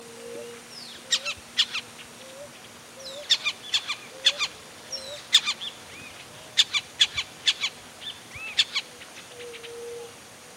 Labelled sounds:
Golden-cheeked Woodpecker (Melanerpes chrysogenys)
- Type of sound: call
- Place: San Blas area, Nayarit, Mexico
- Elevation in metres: 0
- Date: 2002-03-30 17:00
- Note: ID certainty 90%. (Archiv. tape 144 side B track 3 seq. A)